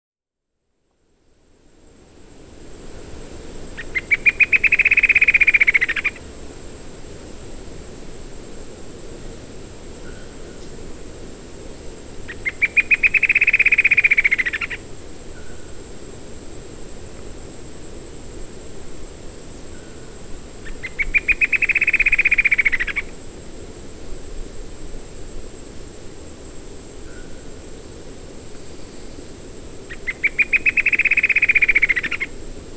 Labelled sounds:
Bahia Antwren (Herpsilochmus pileatus)
- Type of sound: song
- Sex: male
- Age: adult
- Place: Maraú, Bahia, Brazil
- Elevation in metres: 20
- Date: 2022-10-14 16:01